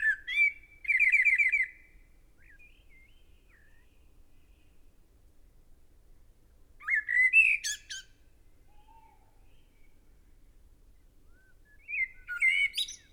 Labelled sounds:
Common Blackbird (Turdus merula)
- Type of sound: song